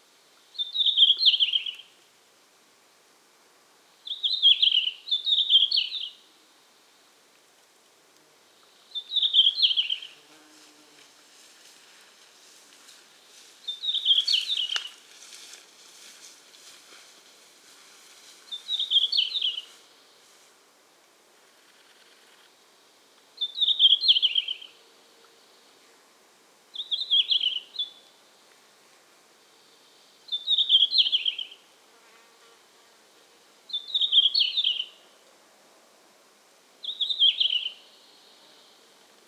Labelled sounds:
Red-flanked Bluetail (Tarsiger cyanurus)
- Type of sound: song